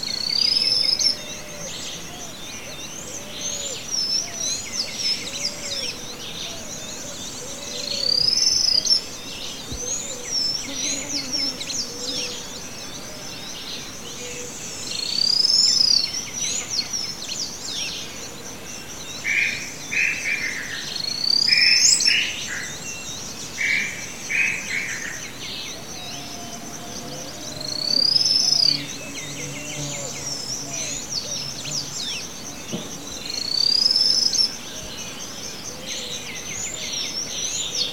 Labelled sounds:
Plain Inezia (Inezia inornata)
- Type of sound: song